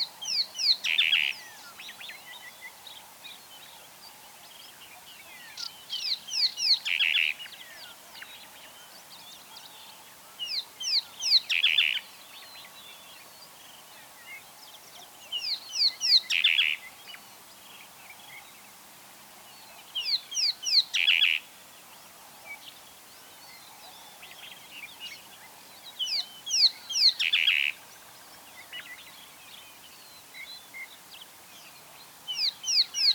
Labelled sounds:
Rattling Cisticola (Cisticola chiniana)
- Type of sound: song